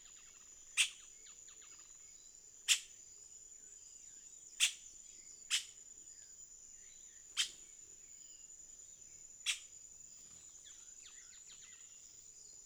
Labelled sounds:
Yellow-rumped Cacique (Cacicus cela)
- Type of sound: call, song
- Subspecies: cela
- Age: adult
- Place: Itacaré, Bahia, Brazil
- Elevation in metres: 110
- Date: 2023-01-22 05:50